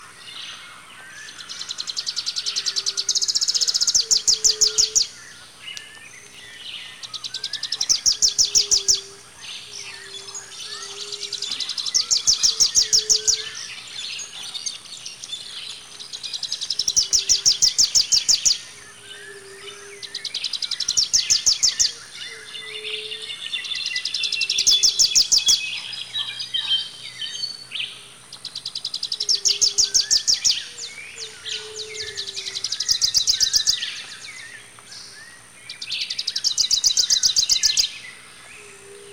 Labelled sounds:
Rufous-capped Warbler (Basileuterus rufifrons)
- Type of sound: song
- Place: El Naranjo area, San Luis Potosí 200 -, Mexico
- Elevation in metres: 1100
- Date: 2000-06-06 08:00